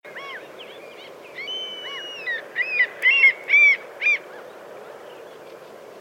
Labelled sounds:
Common Gull (Larus canus)
- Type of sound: call, flight call, song
- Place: Lierne, Trøndelag, Norway
- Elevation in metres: 340
- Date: 2020-05-21 22:55